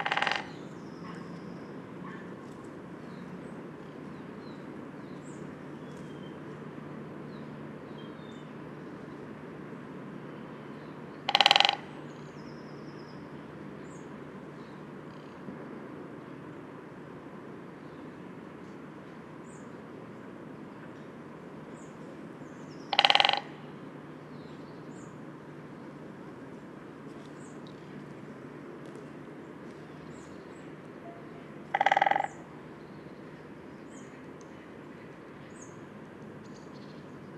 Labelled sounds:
Great Spotted Woodpecker (Dendrocopos major)
- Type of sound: drumming